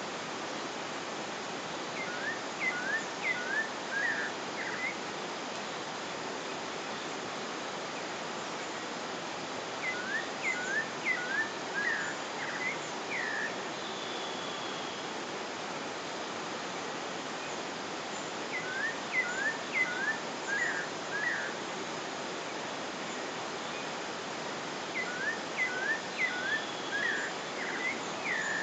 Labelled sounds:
White-necked Thrush (Turdus albicollis)
- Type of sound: song